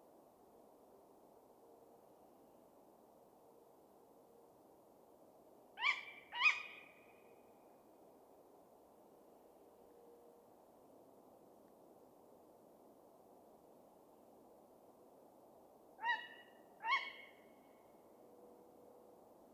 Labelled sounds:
Tawny Owl (Strix aluco)
- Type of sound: call